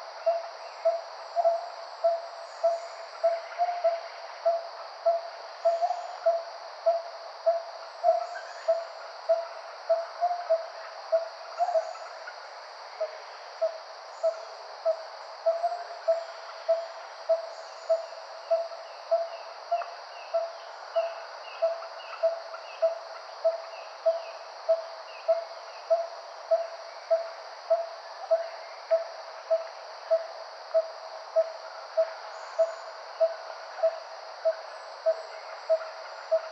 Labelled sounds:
Coppersmith Barbet (Psilopogon haemacephalus)
- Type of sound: song